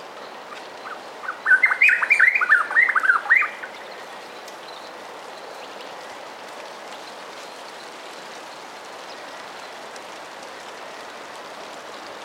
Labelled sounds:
Varied Honeyeater (Gavicalis versicolor)
- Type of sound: song